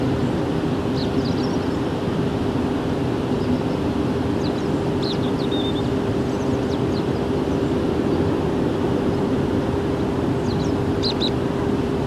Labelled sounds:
Richard's Pipit (Anthus richardi)
- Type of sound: flight call
- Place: Sablons, Isère, Auvergne-Rhône-Alpes, France
- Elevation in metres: 130
- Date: 2022-11-01 12:45